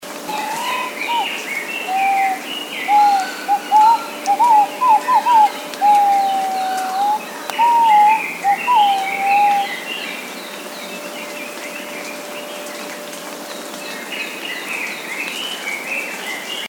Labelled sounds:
Wedge-tailed Green Pigeon (Treron sphenurus)
- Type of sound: song
- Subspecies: sphenurus
- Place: Emei Shan National Park, Sichuan, China
- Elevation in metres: 1500
- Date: 2006-05-07 16:00